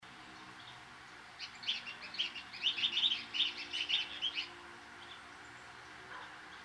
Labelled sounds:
Sooty-headed Tyrannulet (Phyllomyias griseiceps)
- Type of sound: song
- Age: adult
- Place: Santandercito, Cundinamarca, Colombia
- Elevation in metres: 1700
- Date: 2022-01-03 08:57